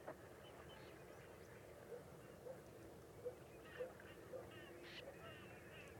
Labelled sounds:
Common Snipe (Gallinago gallinago)
- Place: Breuil-Magné, Charente-Maritime, Nouvelle-Aquitaine, France
- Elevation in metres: 0
- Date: 2020-12-09 10:00